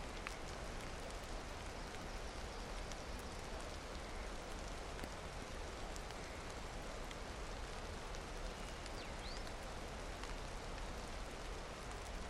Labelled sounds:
Brown-flanked Bush Warbler (Horornis fortipes)
- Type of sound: song